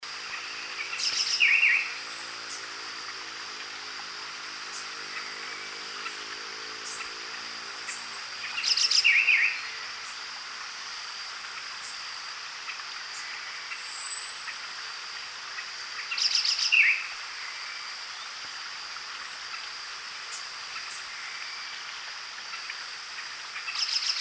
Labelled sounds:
Philippine Bulbul (Hypsipetes philippinus)
- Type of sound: song
- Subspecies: saturatior
- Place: New Bataan, Compostela Valley, Davao Region, Philippines
- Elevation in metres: 1300
- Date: 2020-02-12 14:03